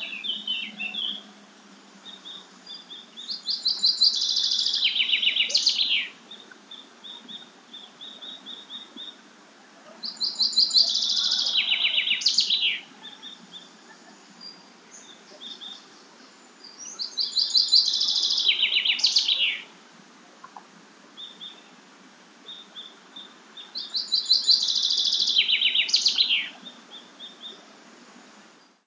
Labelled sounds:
Common Chaffinch (Fringilla coelebs)
- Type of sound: song